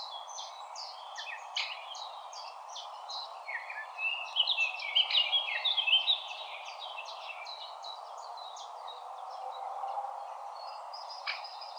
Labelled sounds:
Eurasian Blackcap (Sylvia atricapilla)
- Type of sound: song